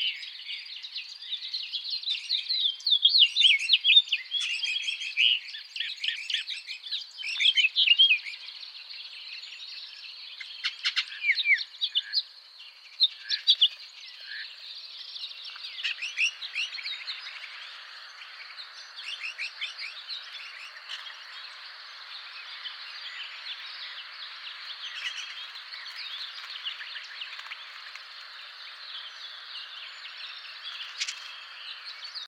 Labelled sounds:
Bullock's Oriole (Icterus bullockii)